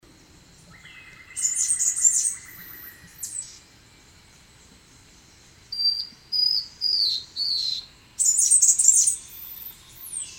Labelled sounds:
Sooty Grassquit (Asemospiza fuliginosa)
- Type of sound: song
- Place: Paratí. Patrimônio, Brazil
- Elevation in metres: 50
- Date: 2001-09-24 06:05
- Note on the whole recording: In gleichenia beside track through humid forest on the foothills of the coastal escarpment. Male